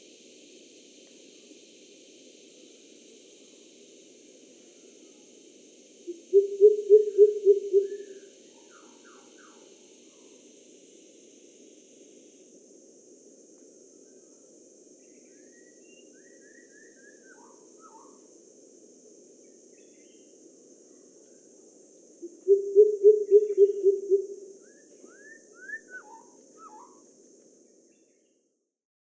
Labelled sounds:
Andaman Coucal (Centropus andamanensis)
- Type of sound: song